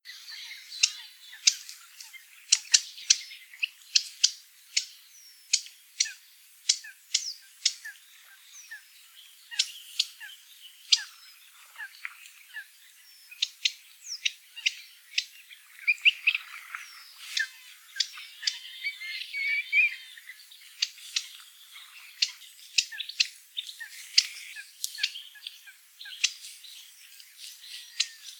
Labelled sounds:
Moustached Warbler (Acrocephalus melanopogon)
- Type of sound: call
- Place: Vauvert, Gard, Occitanie, France
- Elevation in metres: 0
- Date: 2017-03-05 07:00